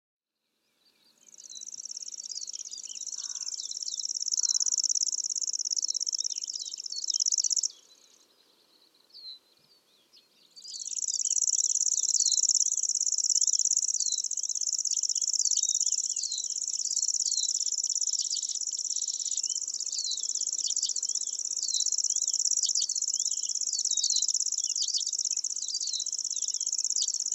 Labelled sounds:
Lanceolated Warbler (Locustella lanceolata)
- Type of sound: song
- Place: Kiritappu area, Hokkaido, Japan
- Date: 2015-06-03 5:00